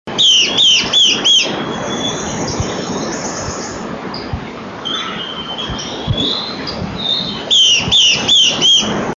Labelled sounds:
Grey-breasted Flycatcher (Lathrotriccus griseipectus)
- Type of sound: song
- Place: Parque Nacional Cerros de Amotape - Tumbes, Peru
- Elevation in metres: 400
- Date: 2007-01-03 9:00